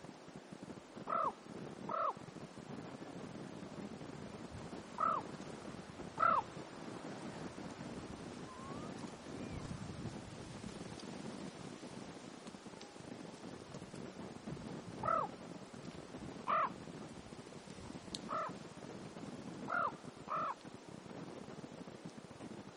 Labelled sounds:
Northern Raven (Corvus corax)
- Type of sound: call